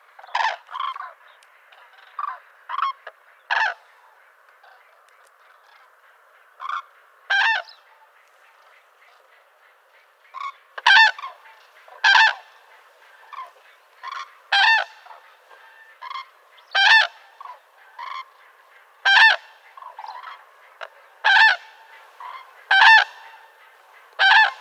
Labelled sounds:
Common Crane (Grus grus)
- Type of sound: flight call
- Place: Grosseto, Provincia di Grosseto, Toscana, Italy
- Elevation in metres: 0
- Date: 2016-01-31 16:30